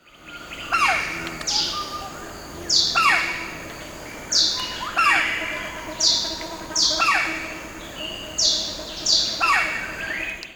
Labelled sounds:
White-bellied Woodpecker (Dryocopus javensis)
- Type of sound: call
- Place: Huai Kha Khaeng Wildlife Sanctuary, Mae Poen District, Nakhon Sawan, Thailand
- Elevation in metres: 220
- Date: 2014-07-23 09:00